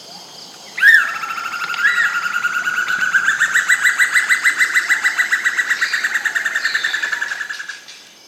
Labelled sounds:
Banded Broadbill (Eurylaimus javanicus)
- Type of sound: duet, song
- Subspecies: pallidus
- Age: adult
- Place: Panti Bird Sanctuary, Johor, Malaysia
- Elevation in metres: 10
- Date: 2023-09-03 07:48